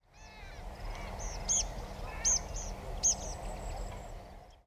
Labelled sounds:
Tree Pipit (Anthus trivialis)
- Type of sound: call
- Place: Ottenby, Öland, Sweden
- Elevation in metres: 0
- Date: 2023-09-13 09:00